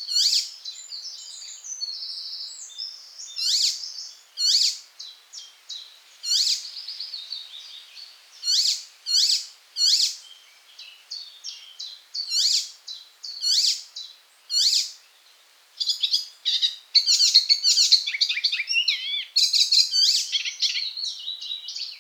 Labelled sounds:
Icterine Warbler (Hippolais icterina)